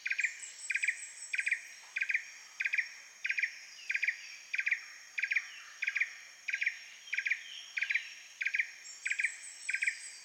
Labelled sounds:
Blue-eared Barbet (Psilopogon duvaucelii)
- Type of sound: call
- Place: Rainforest Discovery Center, Sepilok, Sabah, Borneo, Malaysia
- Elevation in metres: 20
- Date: 2022-09-12 07:05